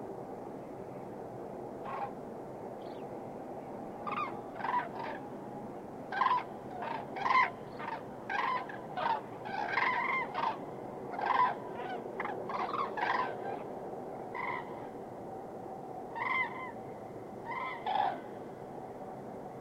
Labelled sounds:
Common Crane (Grus grus)
- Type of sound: flight call